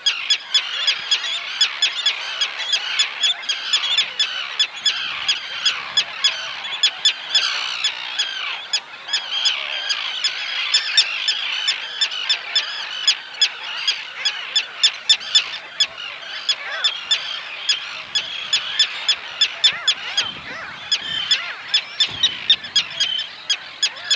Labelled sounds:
Common Tern (Sterna hirundo)